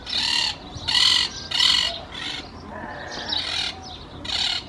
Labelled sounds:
Monk Parakeet (Myiopsitta monachus)
- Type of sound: call
- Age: adult
- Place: Hermosillo Municipality, Sonora, Mexico
- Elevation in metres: 180
- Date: 2019-04-25 12:00